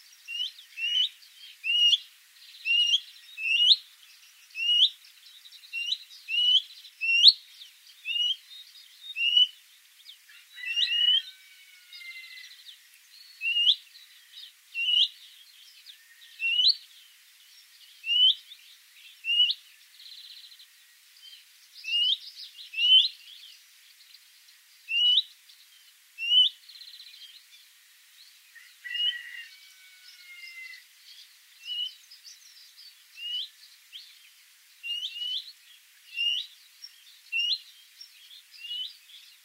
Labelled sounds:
Willow Warbler (Phylloscopus trochilus)